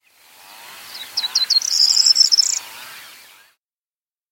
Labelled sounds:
Corn Bunting (Emberiza calandra)
- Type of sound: song
- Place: Tokaj hills, Hungary
- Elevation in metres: 120
- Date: 2010-12-05 11:00